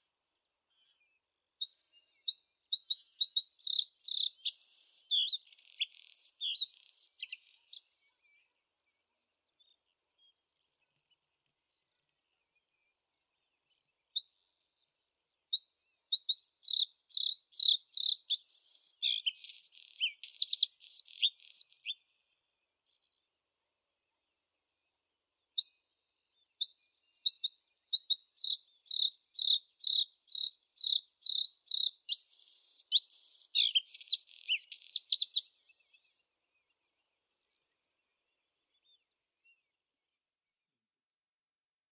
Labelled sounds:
Bluethroat (Luscinia svecica)